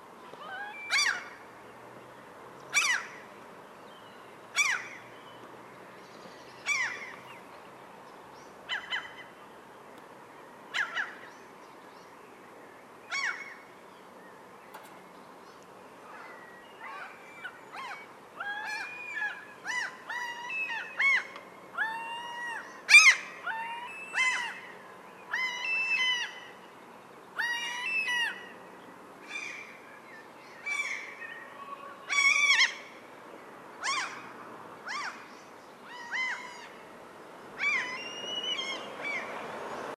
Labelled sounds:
Common Gull (Larus canus)
- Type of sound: song